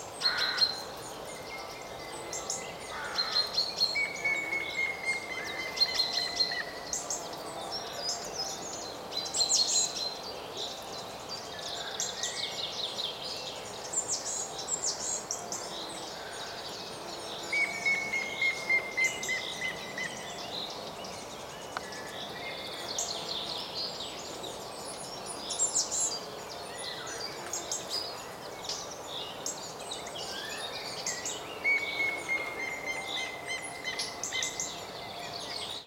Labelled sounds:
Grey-headed Woodpecker (Picus canus)
- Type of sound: song